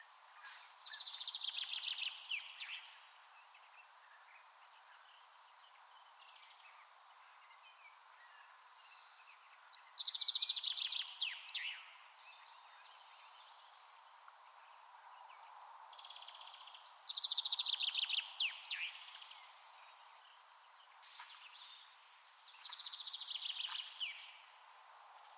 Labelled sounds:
Common Chaffinch (Fringilla coelebs)
- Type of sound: song
- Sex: male
- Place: Målselv, Troms, Norway
- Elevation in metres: 10
- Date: 2017-04-29 08:00
- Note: Zoom H5 Telinga Pro-X stereo